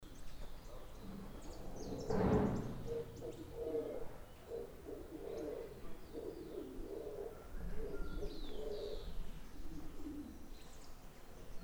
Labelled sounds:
Spot-winged Pigeon (Patagioenas maculosa)
- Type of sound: song
- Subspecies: albipennis
- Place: Yavi, Jujuy, Argentina
- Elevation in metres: 3500
- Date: 2012-02-14 10:00